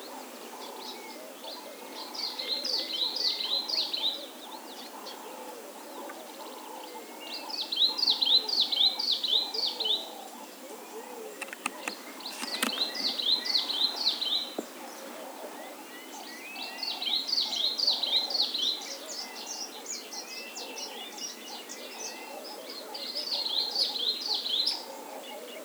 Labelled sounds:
Red-faced Crombec (Sylvietta whytii)
- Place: Kilimanjaro International Airport (near Makao Mapya), Hai, Kilimanjaro Region, Tanzania
- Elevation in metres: 900
- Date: 2023-04-29 17:00